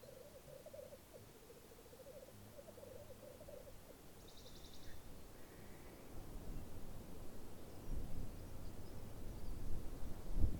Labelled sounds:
Black Grouse (Lyrurus tetrix)
- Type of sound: song